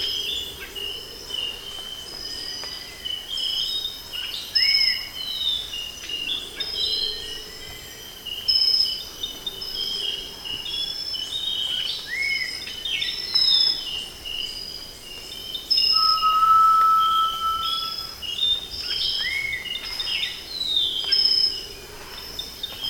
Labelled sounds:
Epaulet Oriole (Icterus cayanensis)